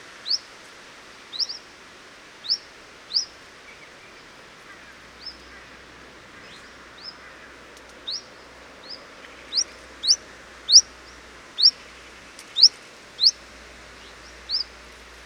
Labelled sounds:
Common Chiffchaff (Phylloscopus collybita)
- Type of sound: call
- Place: Ljungens camping, Falsterbo, Skåne län, Sweden
- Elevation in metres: 0
- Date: 2016-09-30 16:30
- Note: Group of three Phylloscopus sized similar sounding birds briefly seen. Hid in bushes, quickly appeared, hovered for part of a second and dove back into hiding. Same group of birds as XC336675, XC336674. Similar to "sweeo"-calling Chiffchaff, which a 2014 study now clearly indicates as being a Phylloscopus collybita call, see Occurrence of the alternative call of Common Chiffchaff in Finland and Estonia. The particular individual tested was Ph. c. abietinus, but that doesn't exclude Ph. c. collybita from making the sweeo call too. The call isn't necessarily restricted to juvenile birds. Chiffchaffs with regular calls and willow warblers in close vicinity